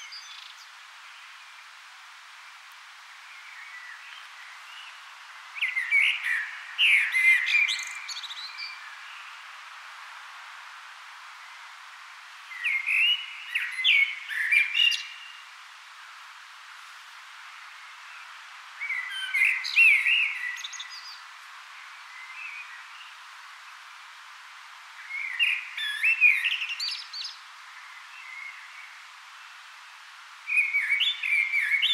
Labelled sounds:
Common Blackbird (Turdus merula)
- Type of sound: song